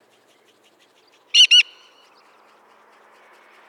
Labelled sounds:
Bar-tailed Godwit (Limosa lapponica)
- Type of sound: flight call
- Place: Hauxley, Northumberland, England, United Kingdom
- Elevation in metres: 0
- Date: 1998-09-20 07:00
- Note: x1 single bird